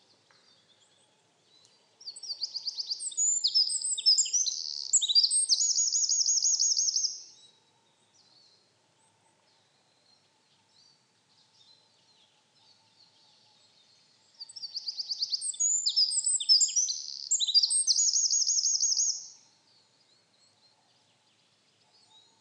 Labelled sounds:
Eurasian Wren (Troglodytes troglodytes)
- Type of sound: song